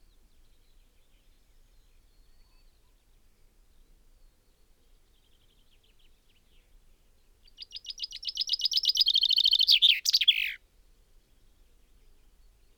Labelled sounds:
Common Chaffinch (Fringilla coelebs)
- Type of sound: song